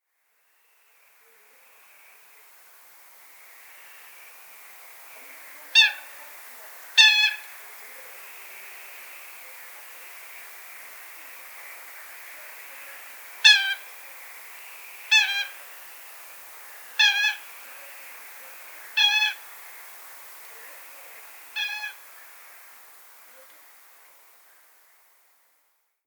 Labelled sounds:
Eurasian Coot (Fulica atra)
- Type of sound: call, nocturnal flight call
- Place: Arnhem, Arnhem, Gelderland, Netherlands
- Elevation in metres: 10
- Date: 2019-06-16 01:25